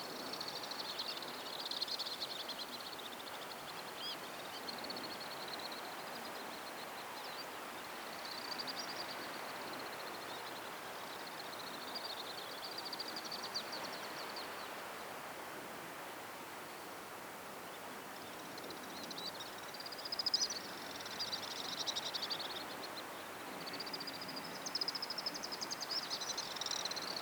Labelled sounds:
Alpine Swift (Tachymarptis melba)
- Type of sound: flight call